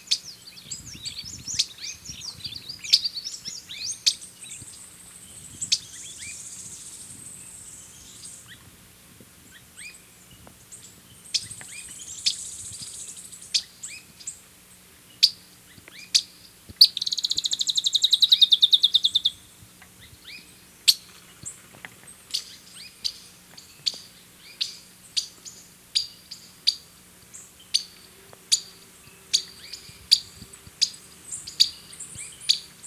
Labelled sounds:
Streaked Tuftedcheek (Pseudocolaptes boissonneautii)